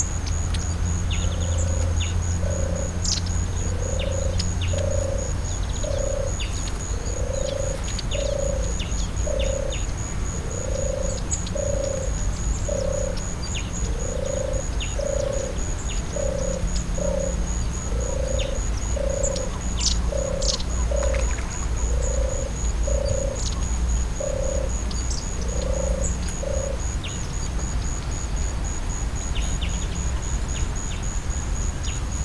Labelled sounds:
European Turtle Dove (Streptopelia turtur)
- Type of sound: song
- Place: Mata Nacional das Dunas de Vila Real de Santo António (near Vila Real de Santo António), Vila Real de Santo António, Faro, Portugal
- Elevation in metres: 0
- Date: 2019-06-28 11:06